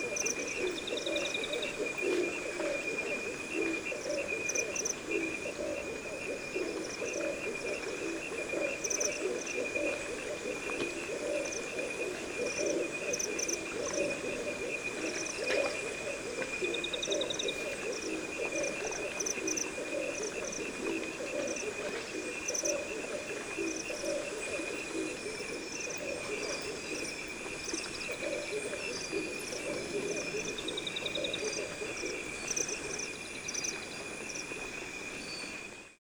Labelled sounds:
Nkulengu Rail (Himantornis haematopus)
- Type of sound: song